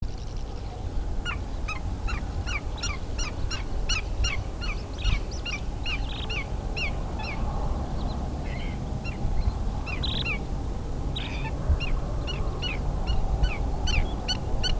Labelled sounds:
Black-winged Stilt (Himantopus himantopus)
- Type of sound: alarm call, call
- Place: Kazaly District, Kyzylorda Province, Kazakhstan
- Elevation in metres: 90
- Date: 2014-05-16 06:30